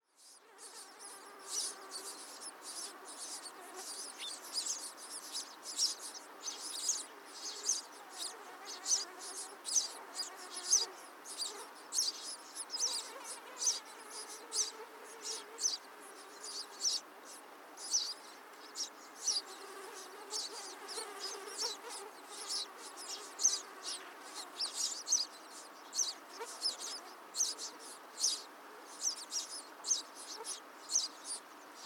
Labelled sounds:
Spanish Sparrow (Passer hispaniolensis)
- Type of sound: begging call, call
- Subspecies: transcaspicus
- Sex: male
- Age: adult, juvenile
- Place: Qalshengel, Taukum Desert, Kazakhstan
- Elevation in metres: 420
- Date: 2023-06-08 16:30